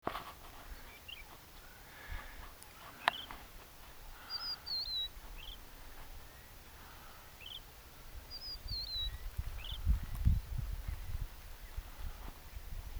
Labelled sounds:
Rufous-naped Lark (Mirafra africana)
- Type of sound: call
- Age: adult
- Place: Florisbad Quarternary Research Station, grassland area, Soutpan, Free State, South Africa
- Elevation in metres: 1300
- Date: 2021-10-15 08:30